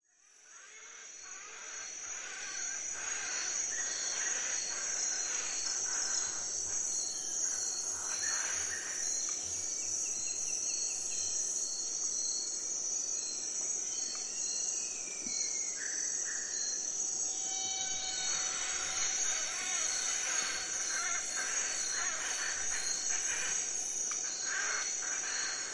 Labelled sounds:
Black Hornbill (Anthracoceros malayanus)
- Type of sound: call
- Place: Maliau Basin forest, Sabah, Malaysia
- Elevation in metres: 380
- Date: 2019-06-23 18:00